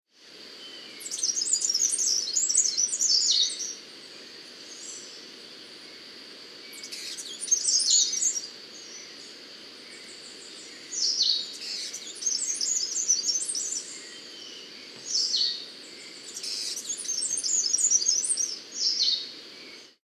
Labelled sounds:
Ochraceous Wren (Troglodytes ochraceus)
- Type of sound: song
- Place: Tapantí NP, Cartago, Costa Rica
- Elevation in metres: 1250
- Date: 2010-03-17 07:25